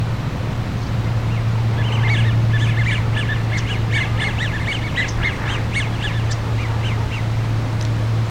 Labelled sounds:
American Wigeon (Mareca americana)
- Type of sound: call
- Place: Palm Springs, Riverside County, California, United States
- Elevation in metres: 110
- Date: 2016-01-03 09:00